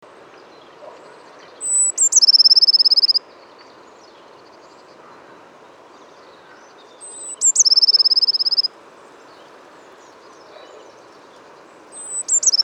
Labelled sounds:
Eurasian Blue Tit (Cyanistes caeruleus)
- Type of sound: song
- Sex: male
- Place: Charenton-le-Pont, Val-de-Marne, Île-de-France, France
- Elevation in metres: 50
- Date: 2020-02-16 09:00